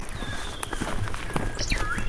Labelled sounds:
Black-and-white Tanager (Conothraupis speculigera)
- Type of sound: song
- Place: Via Achima/Los Corrales, near Reserva Jorupe (upper part), Macara, Loja, Ecuador
- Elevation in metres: 1000
- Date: 2020-02-07 17:26